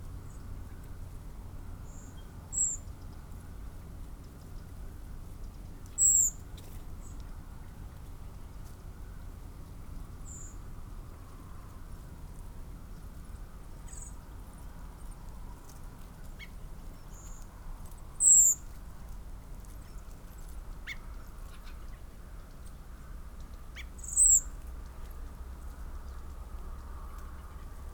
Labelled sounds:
Redwing (Turdus iliacus)
- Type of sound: call
- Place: Ryedale District (near Helperthorpe), North Yorkshire, England, United Kingdom
- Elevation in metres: 90
- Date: 2016-11-29 08:25
- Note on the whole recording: Redwing call ... not filtered ... open lavalier mics clipped to bush ... background noise